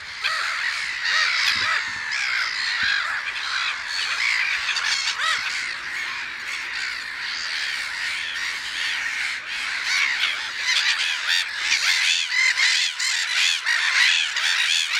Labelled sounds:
Black-headed Gull (Chroicocephalus ridibundus)